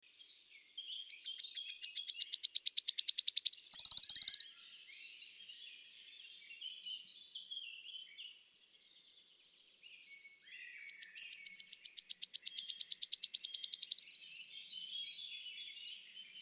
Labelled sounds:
Wood Warbler (Phylloscopus sibilatrix)
- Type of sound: song
- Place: Matagne-la-Grande, Namur, Belgium
- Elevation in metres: 200
- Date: 2015-05-24